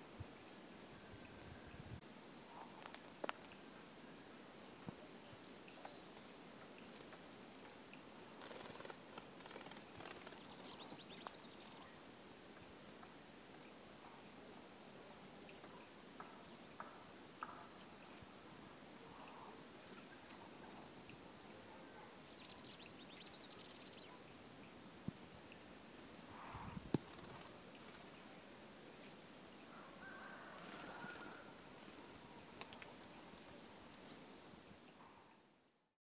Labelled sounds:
Lacrimose Mountain Tanager (Anisognathus lacrymosus)
- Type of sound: call